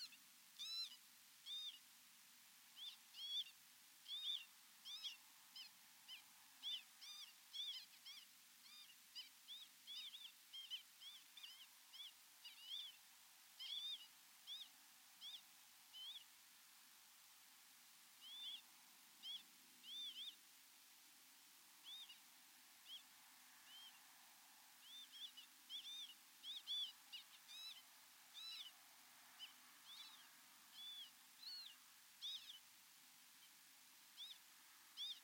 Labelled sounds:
Northern Lapwing (Vanellus vanellus)
- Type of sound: alarm call